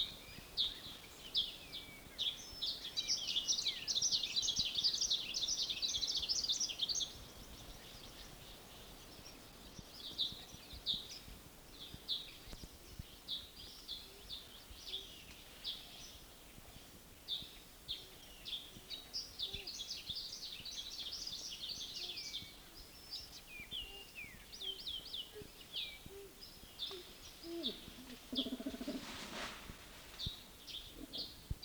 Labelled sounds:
Rwenzori Double-collared Sunbird (Cinnyris stuhlmanni)